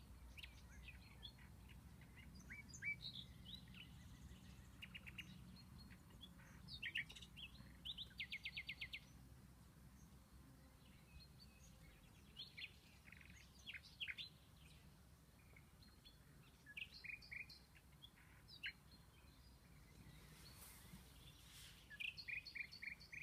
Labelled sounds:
Common Nightingale (Luscinia megarhynchos)
- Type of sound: song